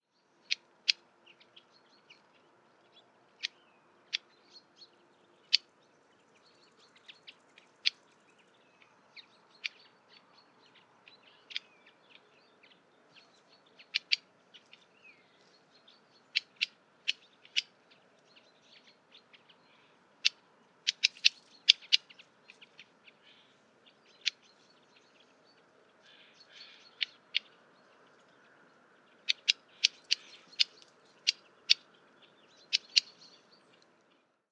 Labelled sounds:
Bluethroat (Luscinia svecica)
- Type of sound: call
- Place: Djäkneböle, Umeå, Västerbottens län, Sweden
- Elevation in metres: 40
- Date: 2021-08-24 07:00